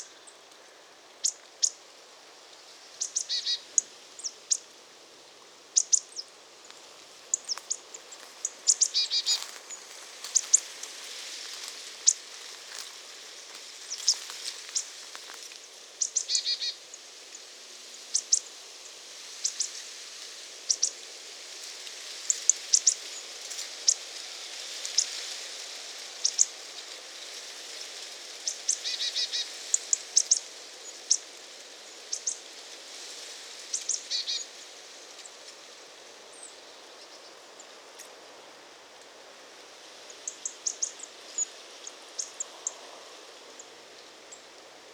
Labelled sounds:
Marsh Tit (Poecile palustris)